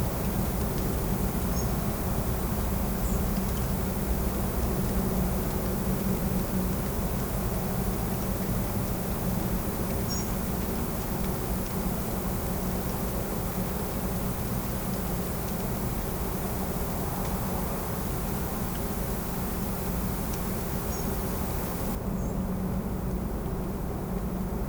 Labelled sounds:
Spotted Flycatcher (Muscicapa striata)
- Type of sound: nocturnal flight call
- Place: Amersfoort, Amersfoort, Utrecht, Netherlands
- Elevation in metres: 30
- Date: 2021-05-10 01:22